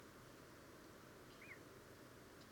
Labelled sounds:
Little Bittern (Ixobrychus minutus)
- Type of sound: nocturnal flight call
- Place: Saint-Junien, Haute-Vienne, Nouvelle-Aquitaine, France
- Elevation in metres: 220
- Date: 2021-09-12 05:40